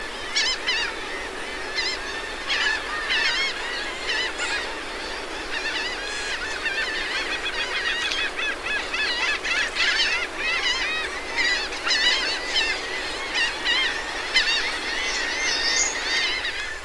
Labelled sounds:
Laughing Gull (Leucophaeus atricilla)
- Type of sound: call
- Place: Boca del Cielo, Chiapas, Mexico
- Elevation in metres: 0
- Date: 2001-03-17 11:30
- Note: ID certainty 100%. (Archiv. tape 123 side B track 55 seq. A)